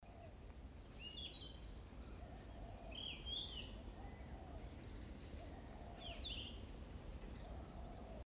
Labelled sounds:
Yellow-rumped Flycatcher (Ficedula zanthopygia)
- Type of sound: song
- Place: University of Chinese Academy of Science, Yanqi Lake Campus, Beijing, China
- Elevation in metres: 90
- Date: 2022-05-31 05:57